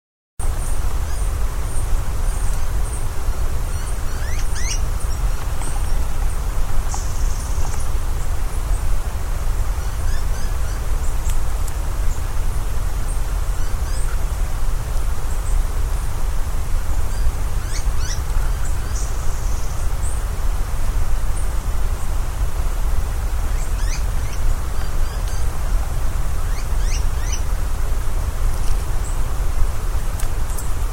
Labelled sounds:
Black-throated Tody-Tyrant (Hemitriccus granadensis)
- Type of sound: call
- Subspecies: pyrrhops
- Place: La Libertad, Cañar, Ecuador
- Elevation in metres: 3000
- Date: 2002-08-20 13:40